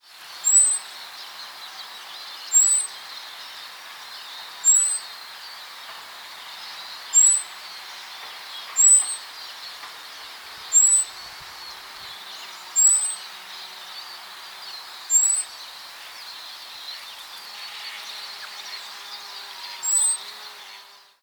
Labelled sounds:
Common Blackbird (Turdus merula)
- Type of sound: call
- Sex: male
- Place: Park Północny (near Tychy), Tychy, śląskie, Poland
- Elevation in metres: 260
- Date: 2019-03-12 09:00
- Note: City park. The same bird as XC461385. High pass filter 2400 Hz, ZOOM H1